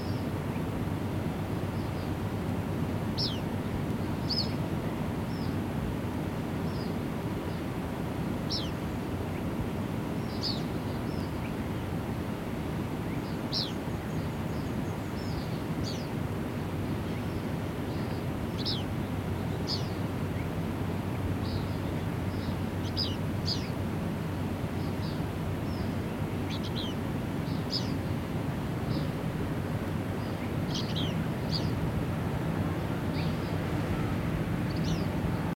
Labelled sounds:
Coopmans's Elaenia (Elaenia brachyptera)
- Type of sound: call